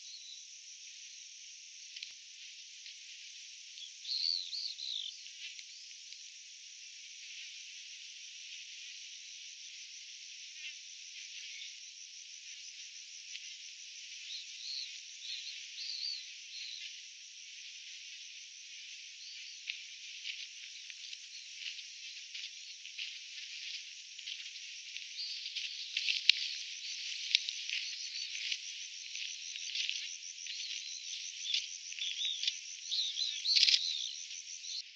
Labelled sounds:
Pacific Swift (Apus pacificus)
- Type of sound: call